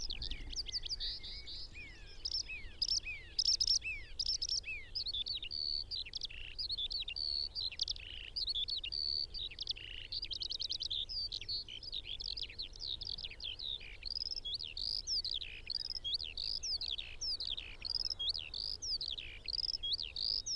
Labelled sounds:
Eurasian Skylark (Alauda arvensis)
- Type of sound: song
- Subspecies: arvensis
- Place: Ryedale District (near West Lutton), North Yorkshire, England, United Kingdom
- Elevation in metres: 110
- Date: 2022-06-22 06:48